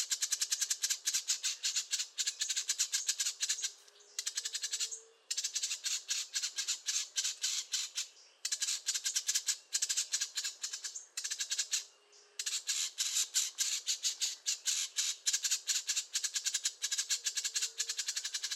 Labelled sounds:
Sinaloa Wren (Thryophilus sinaloa)